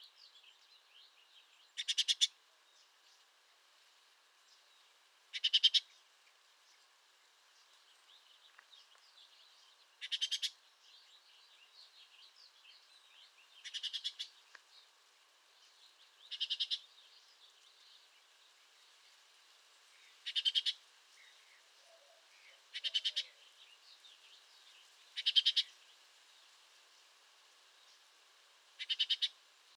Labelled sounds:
Bullock's Oriole (Icterus bullockii)
- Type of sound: begging call